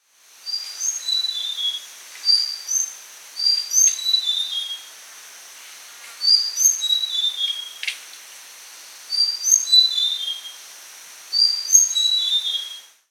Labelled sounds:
Bornean Blue Flycatcher (Cyornis superbus)
- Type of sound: song
- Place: near Agathis Camp, Maliau Basin, Sabah, Malaysia
- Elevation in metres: 750
- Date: 2015-07-27 09:00